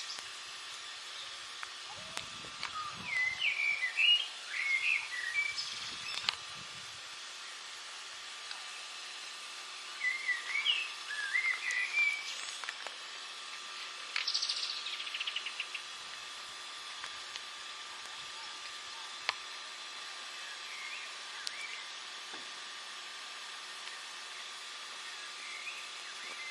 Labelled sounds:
Common Blackbird (Turdus merula)